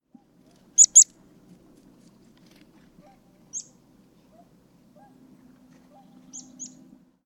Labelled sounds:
Meadow Pipit (Anthus pratensis)
- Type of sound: flight call
- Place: Rönnholmen, Västerbottens län, Sweden
- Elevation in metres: 0
- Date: 2020-09-29 10:00